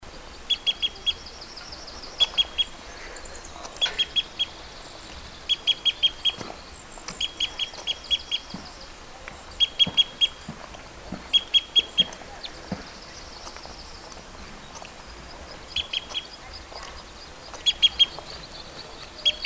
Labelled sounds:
Red Crossbill (Loxia curvirostra)
- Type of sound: call
- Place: Clingman's Dome, Great Smoky Mountains National Park, North Carolina, United States
- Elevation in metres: 2000
- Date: 2013-06-19 08:30
- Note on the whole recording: several birds in the parking lot all perched while giving this call except for at the end when they flew to the next fir along